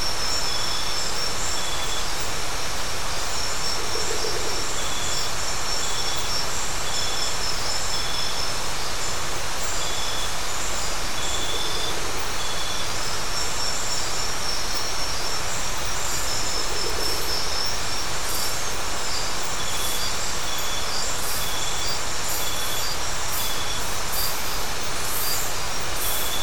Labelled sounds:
Band-bellied Owl (Pulsatrix melanota)
- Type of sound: song